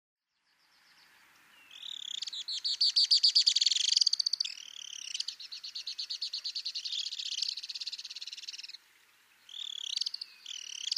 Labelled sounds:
Many-striped Canastero (Asthenes flammulata)
- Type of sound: song
- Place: PNN Sumapáz, laguna de Chisacá, Colombia
- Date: 2021-11-26 07:00